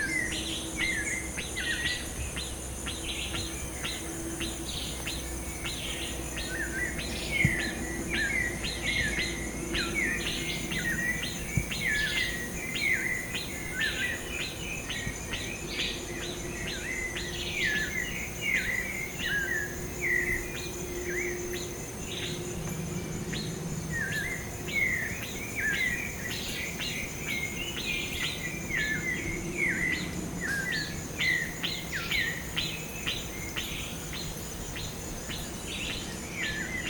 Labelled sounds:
Black-fronted Piping Guan (Pipile jacutinga)
- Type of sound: alarm call